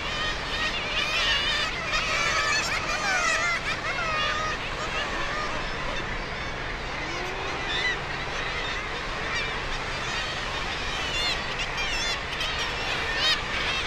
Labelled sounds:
Black-legged Kittiwake (Rissa tridactyla)